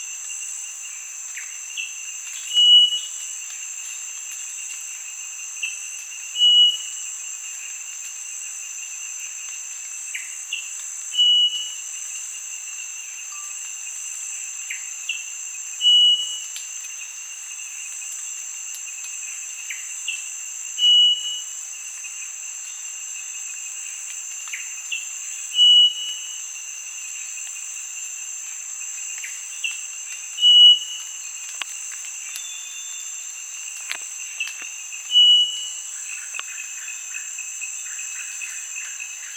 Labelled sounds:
Blackcap Illadopsis (Illadopsis cleaveri)
- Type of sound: song